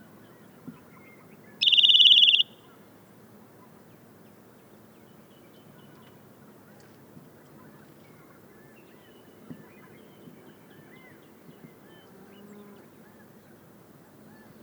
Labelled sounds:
Rock Wren (Salpinctes obsoletus)
- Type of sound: song